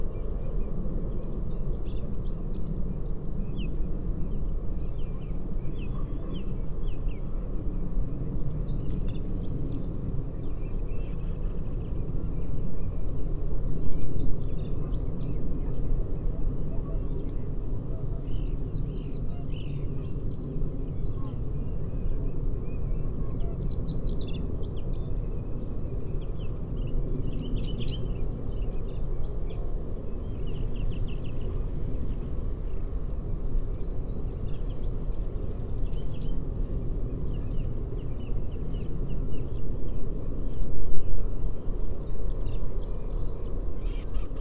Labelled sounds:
Dunnock (Prunella modularis)
- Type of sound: song
- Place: Tacumshin Lake (East End), County Wexford, Ireland
- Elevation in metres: 0
- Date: 2023-02-18 17:00